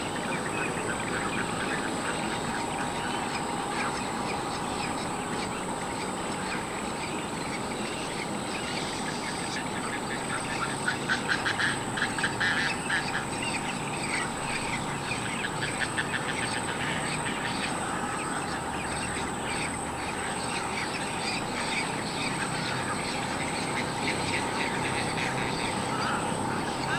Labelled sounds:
Sunda Teal (Anas gibberifrons)
- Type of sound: call
- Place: Taman Wisata Alam Mangrove Angke Kapuk, Indonesia
- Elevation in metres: 0
- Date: 2019-06-23 10:00
- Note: A flock of Sunda teals vocalizing HPF -6dB